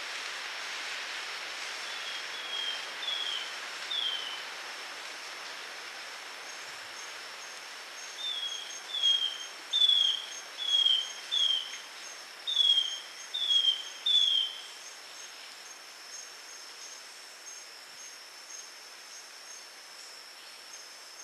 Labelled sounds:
Alagoas Antwren (Myrmotherula snowi)